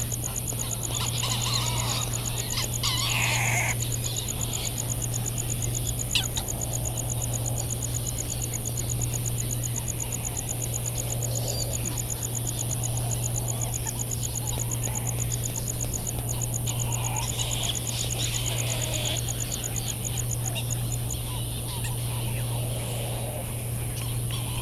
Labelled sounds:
Bonin Petrel (Pterodroma hypoleuca)